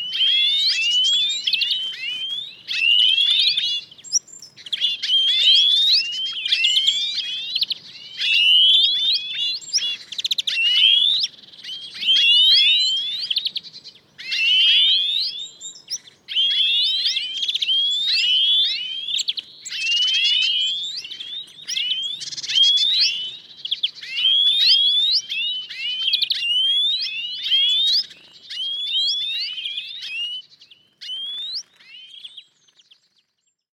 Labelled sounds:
European Greenfinch (Chloris chloris)